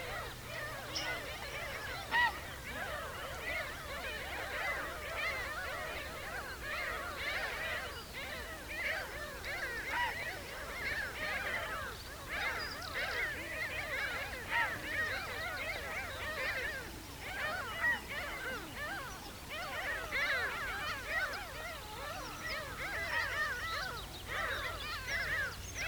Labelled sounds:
Mediterranean Gull (Ichthyaetus melanocephalus)
- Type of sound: flight call